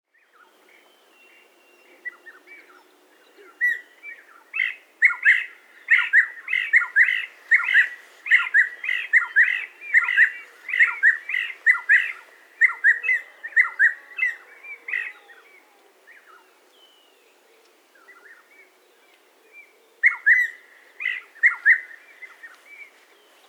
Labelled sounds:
Black-streaked Scimitar Babbler (Erythrogenys gravivox)
- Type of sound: song
- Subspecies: odica
- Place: Lugu Lake, Ninglang, Yunnan, China
- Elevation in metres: 2900
- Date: 2021-07-15 07:00